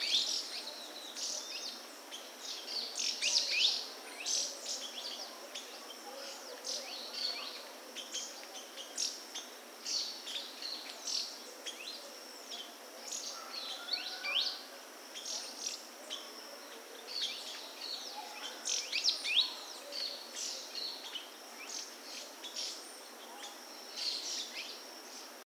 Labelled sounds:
Yellow-green Grosbeak (Caryothraustes canadensis)